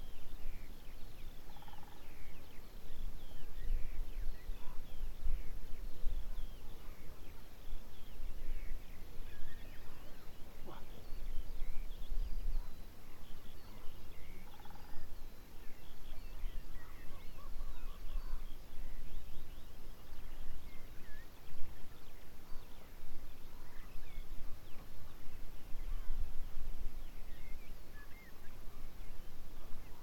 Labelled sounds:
Eurasian Skylark (Alauda arvensis)
- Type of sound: song